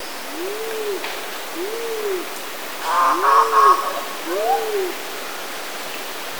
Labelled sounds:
Coroneted Fruit Dove (Ptilinopus coronulatus)
- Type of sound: song
- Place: Waam, Wasur NP, Indonesia
- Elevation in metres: 11
- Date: 2019-08-27 14:12